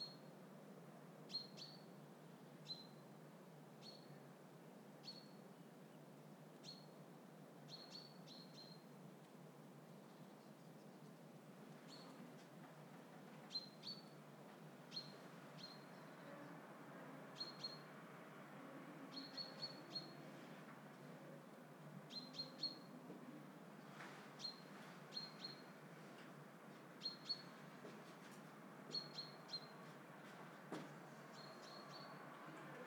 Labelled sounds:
Common Chaffinch (Fringilla coelebs)
- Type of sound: call